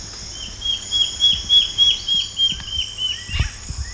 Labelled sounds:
Black-faced Antbird (Myrmoborus myotherinus)
- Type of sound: song
- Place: Peru Cocha Cashu Biological Station, Manu National Park, Peru
- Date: 2001-09-11